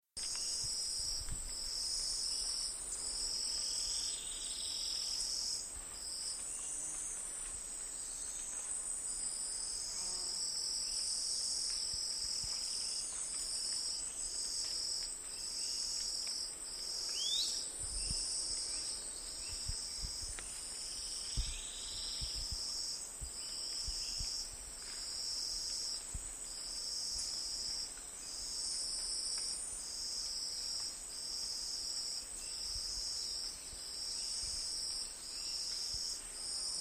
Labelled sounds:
Rufous-tailed Xenops (Microxenops milleri)
- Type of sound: song
- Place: San Lorenzo, Loreto, Peru
- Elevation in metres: 160
- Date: 2013-06-21
- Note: Same individual as in XC195115